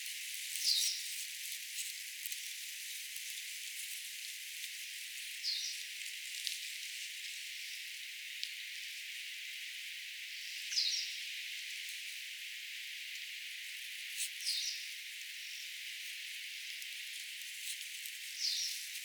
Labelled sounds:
White Wagtail (Motacilla alba)
- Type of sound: call
- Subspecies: baicalensis
- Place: Baikal Ringing Station, Tankhoy, Irkutsk, Russian Federation
- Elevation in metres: 440
- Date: 2018-05-29 16:18